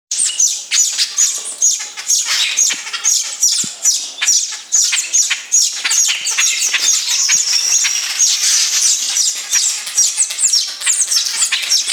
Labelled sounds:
Village Weaver (Ploceus cucullatus)
- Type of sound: call
- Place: Foundiougne, Fatick, Senegal
- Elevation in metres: 10
- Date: 2016-10-25 12:41
- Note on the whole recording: Recording made at a colony with several tens of nests